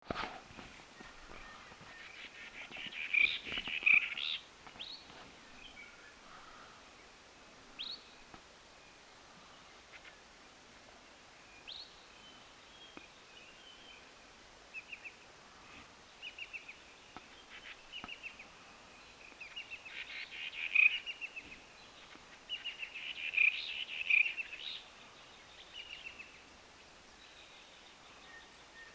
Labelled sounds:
Cape Batis (Batis capensis)
- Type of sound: call
- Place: Bush near vlei, Lajuma Research Centre, Limpopo, South Africa
- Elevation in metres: 1300
- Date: 2019-08-16 08:30